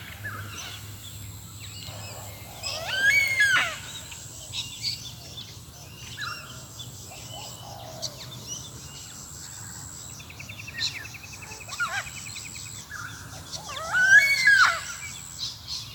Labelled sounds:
Yellow-tailed Black Cockatoo (Zanda funerea)
- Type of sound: call